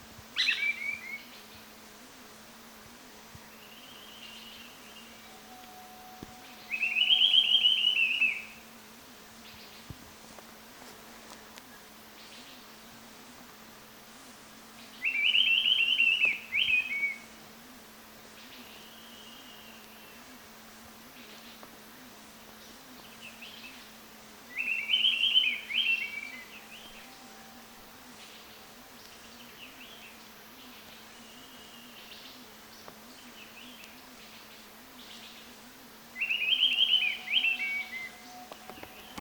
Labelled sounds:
Bright-rumped Attila (Attila spadiceus)